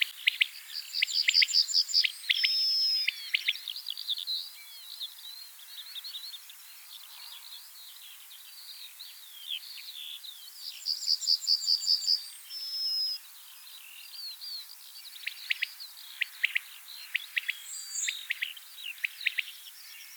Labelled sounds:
Common Quail (Coturnix coturnix)
- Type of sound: song
- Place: Feldmark zw. Issing u. Thaining, Landsberg am Lech, Oberbayern, Bayern, Germany
- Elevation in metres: 700
- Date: 2022-07-09 08:15